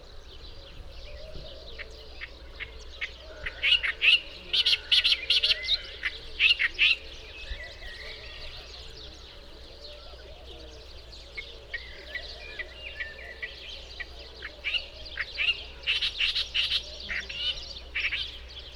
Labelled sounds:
Clamorous Reed Warbler (Acrocephalus stentoreus)
- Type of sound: song